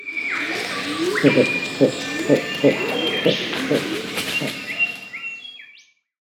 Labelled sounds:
Australian Brushturkey (Alectura lathami)
- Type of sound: call
- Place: Crater Lakes National Park (near Lake Barrine), Queensland, Australia
- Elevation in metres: 750
- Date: 2015-11-12 06:30